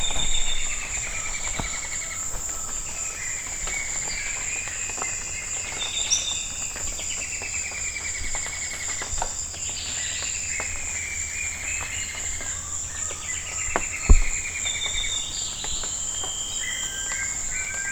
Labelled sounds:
White-flanked Antwren (Myrmotherula axillaris)
- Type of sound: song
- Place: Tupana lodge, Amazonas, Brazil
- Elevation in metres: 100
- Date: 2009-04-15
- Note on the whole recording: Sounds of mixed flock and Cercomacra serva, Thamnophilus aethiops, etc